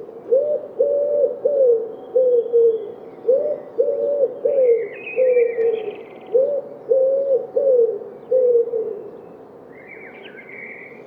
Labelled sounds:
Common Wood Pigeon (Columba palumbus)
- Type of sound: song